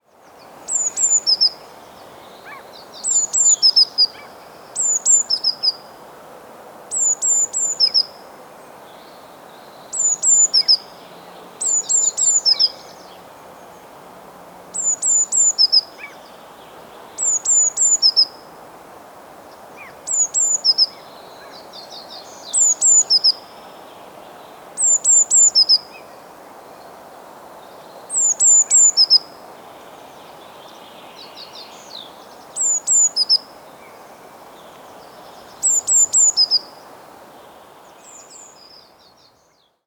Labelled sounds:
Eurasian Blue Tit (Cyanistes caeruleus)
- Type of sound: song
- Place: Vuosaari, Helsinki, Uusimaa, Finland
- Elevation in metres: 20
- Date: 2022-04-20 11:20